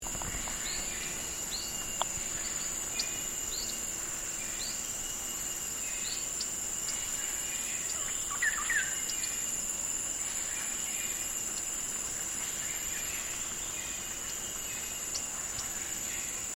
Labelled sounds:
Dusky Munia (Lonchura fuscans)
- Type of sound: call
- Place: Sabah; Sepilok, Rainforest Discovery Centre (within 1km), Malaysia
- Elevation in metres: 40
- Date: 2009-10-14
- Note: Previously published on AVoCet as AV10523. Certainty: 100%. ID determined by: Seen calling. GPS: GPS. Habitat: Grasses at edge of seondary forest